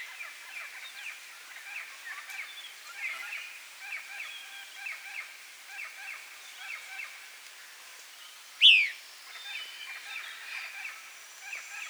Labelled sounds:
White-crested Elaenia (Elaenia albiceps)
- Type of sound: call